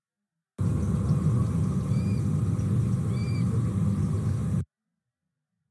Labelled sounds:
Little Grebe (Tachybaptus ruficollis)
- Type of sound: nocturnal flight call
- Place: Great Britain (near Southampton), Southampton, England, United Kingdom
- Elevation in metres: 50
- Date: 2021-07-20 02:15
- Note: Recorded from house overnight